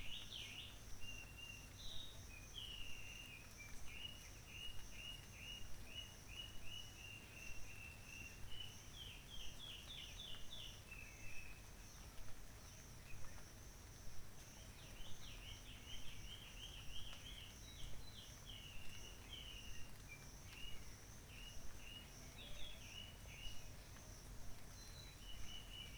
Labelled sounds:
Bearded Scrub Robin (Cercotrichas quadrivirgata)
- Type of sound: song